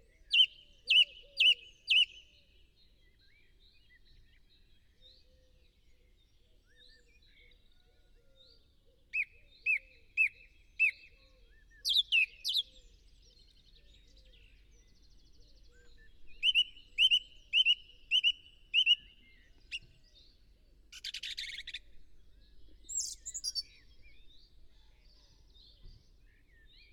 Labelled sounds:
Song Thrush (Turdus philomelos)
- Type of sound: song